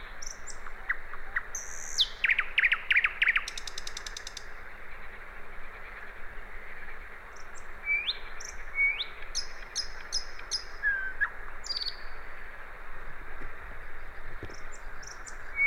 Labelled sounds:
Thrush Nightingale (Luscinia luscinia)
- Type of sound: song